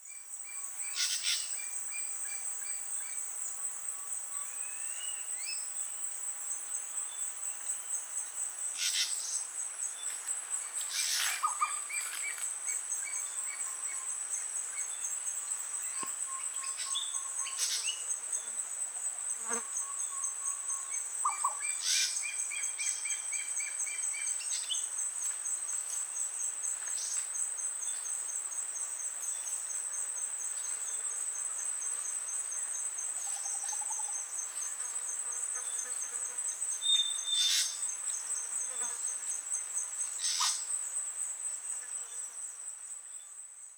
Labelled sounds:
Western Square-tailed Drongo (Dicrurus occidentalis)
- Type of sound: call
- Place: Forêt classée, Oussouye, Casamance, Senegal
- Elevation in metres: 20
- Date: 2019-07-04 17:45
- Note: Various types of calls (both the harsh "check" and short liquid calls). Recently described Western Square-tailed Drongo, D. occidentalis. Probably same bird as XC486215